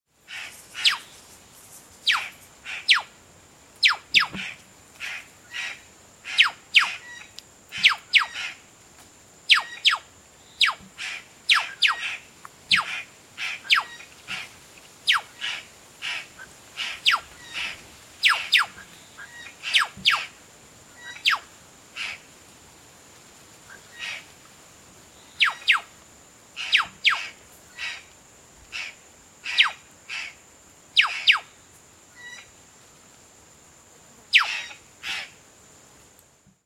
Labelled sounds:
Plush-crested Jay (Cyanocorax chrysops)
- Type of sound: call
- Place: Eldorado, Mato Grosso do Sul state, Brazil
- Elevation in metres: 340
- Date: 2011-12-18 14:34